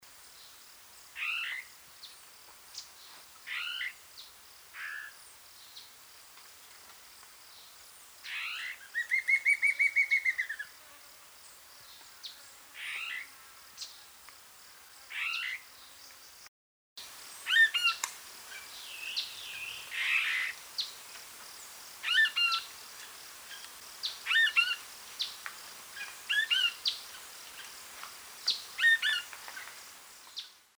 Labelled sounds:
Spot-breasted Antvireo (Dysithamnus stictothorax)
- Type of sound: call, song
- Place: Ubatuba, SP. Folha Seca, Brazil
- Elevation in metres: 30
- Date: 1997-07-07 09:12
- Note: Humid forest on the foothills of the coastal escarpment. Call B is a two-note version of call A